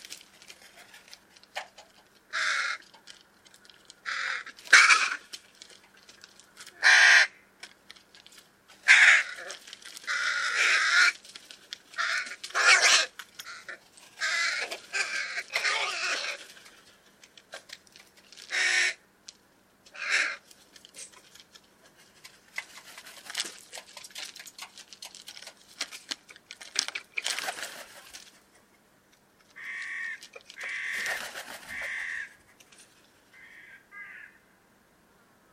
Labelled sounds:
Hooded Crow (Corvus cornix)
- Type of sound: call